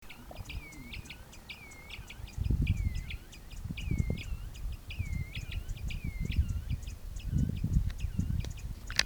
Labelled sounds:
Yucatan Bobwhite (Colinus nigrogularis)
- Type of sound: begging call, call
- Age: juvenile
- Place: Pista Aerea de Brus Laguna, Departamento de gracias a dios, Honduras
- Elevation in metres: 10
- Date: 2016-09-19 15:30